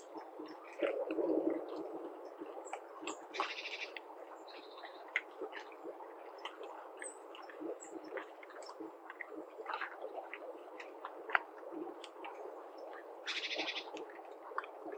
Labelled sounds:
Great Tit (Parus major)
- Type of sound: call